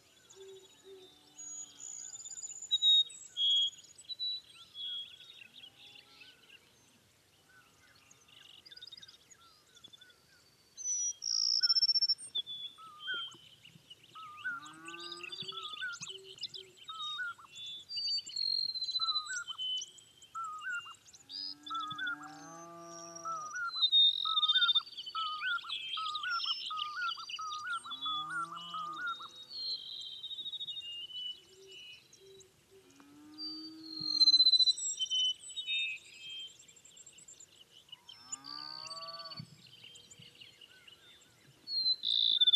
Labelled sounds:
Cassin's Sparrow (Peucaea cassinii)
- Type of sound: song